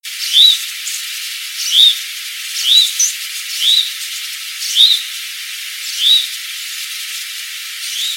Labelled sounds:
Hutton's Vireo (Vireo huttoni)
- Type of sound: song
- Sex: male
- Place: Bushnell Tanks, Sunflower, Maricopa County, Arizona, United States
- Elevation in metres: 1000
- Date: 2015-03-04 16:30